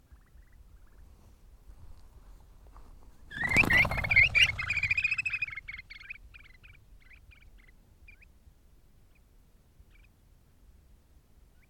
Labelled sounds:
White-bellied Seedsnipe (Attagis malouinus)
- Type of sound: alarm call, call, flight call
- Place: Primavera (near Agua Santa), Tierra del Fuego, Magallanes y la Antártica Chilena, Chile
- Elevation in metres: 40
- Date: 2023-06-02 16:00
- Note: Forms flocks in winter (North and Central Tierra del Fuego)